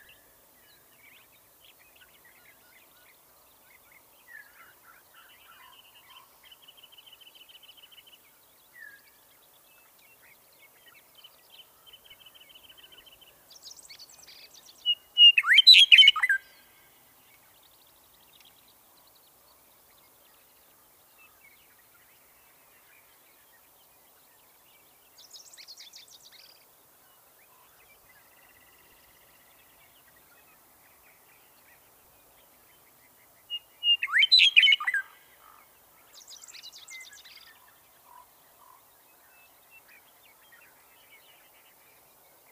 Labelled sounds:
Western Meadowlark (Sturnella neglecta)
- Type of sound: song